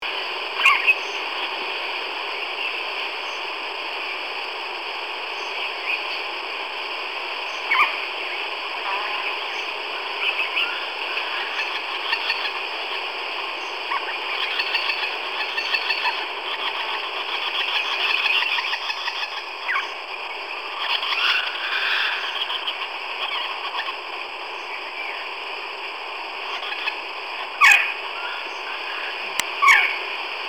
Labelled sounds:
Greater Yellownape (Chrysophlegma flavinucha)
- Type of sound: call
- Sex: male
- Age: adult
- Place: Hkamti, Hkamti, Sagaing Region, Myanmar
- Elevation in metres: 200
- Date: 2012-02-23 10:30